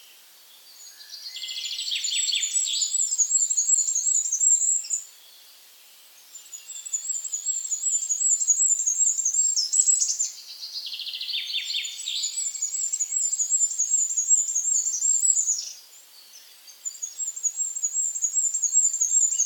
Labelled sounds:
Goldcrest (Regulus regulus)
- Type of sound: song